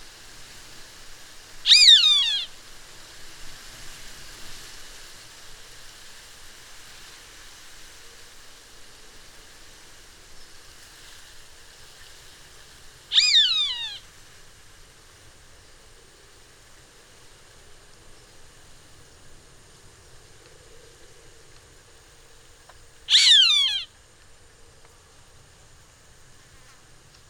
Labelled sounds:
Roadside Hawk (Rupornis magnirostris)